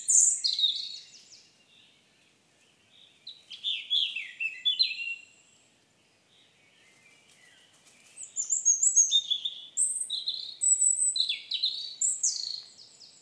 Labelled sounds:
European Robin (Erithacus rubecula)
- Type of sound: song